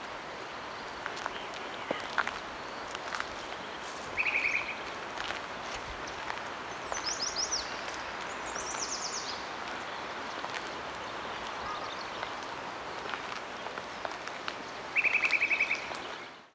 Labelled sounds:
Yellow-breasted Chat (Icteria virens)
- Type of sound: song